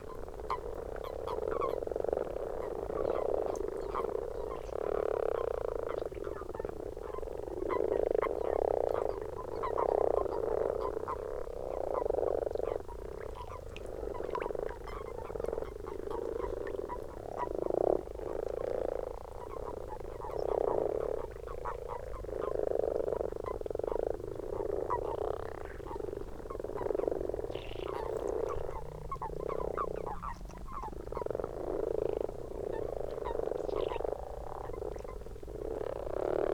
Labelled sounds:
Common Frog (Rana temporaria)
- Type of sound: advertisement call
- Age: adult
- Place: Ryedale District (near Helperthorpe), North Yorkshire, England, United Kingdom
- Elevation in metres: 80
- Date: 2023-03-19 21:45
- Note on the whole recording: Common frog and common toad calls ... from an unattended time edited extended recording ... frogs and toads spawning in a garden pond